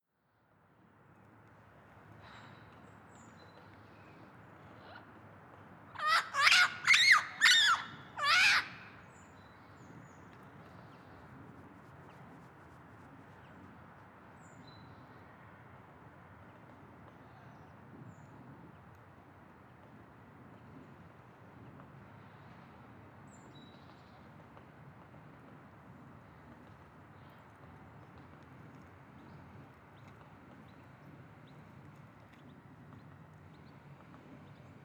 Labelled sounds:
Yellow-headed Amazon (Amazona oratrix)
- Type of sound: call
- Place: Stuttgart, Baden-Württemberg, Germany
- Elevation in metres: 220
- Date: 2018-11-25 08:28
- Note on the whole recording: A group of 10 Yellow-headed Amazons (including Pepe & Lola) perched on a tree, making a stop-over before they go feeding. Occasionally playful squabbling of two young (2 cy) pairs. Not exact location. High-pass filter 75 Hz 48 dB. Cut 3 of 3. Guide: Bianca Hahn. "Swabian" Yellow-headed Amazon (Amazona oratrix) in Stuttgart / Germany